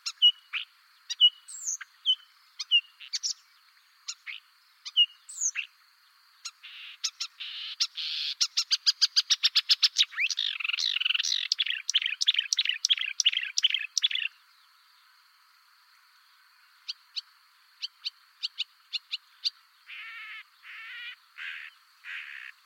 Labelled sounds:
Marsh Warbler (Acrocephalus palustris)
- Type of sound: song